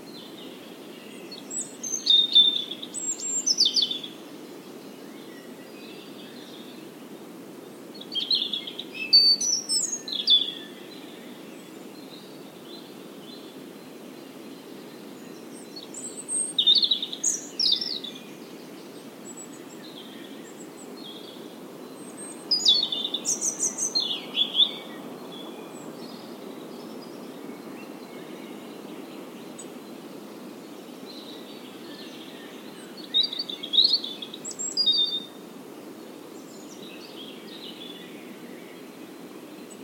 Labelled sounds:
European Robin (Erithacus rubecula)
- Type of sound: song